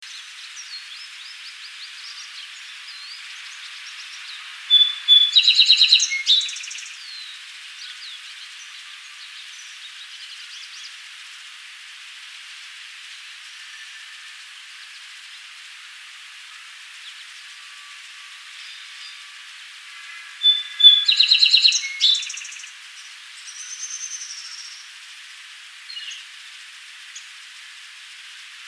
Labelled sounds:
Song Sparrow (Melospiza melodia)
- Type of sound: song
- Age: adult
- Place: 2310 North Wygant Street, North Portland, Multnomah County, Oregon, United States
- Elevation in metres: 60
- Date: 2019-04-06 10:15